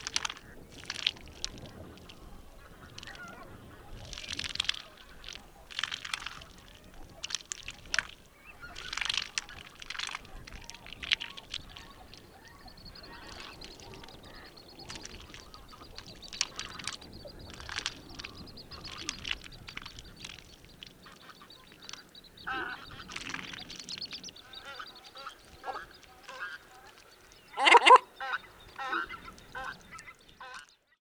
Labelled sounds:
Baikal Teal (Sibirionetta formosa)
- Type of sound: call